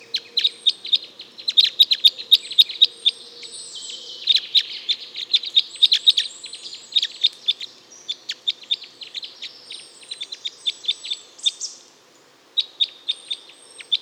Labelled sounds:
Red Crossbill (Loxia curvirostra)
- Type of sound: call, flight call
- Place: Gambaiseuil, Yvelines, Île-de-France, France
- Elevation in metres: 150
- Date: 2020-07-19 07:00
- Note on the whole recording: Excitement call N15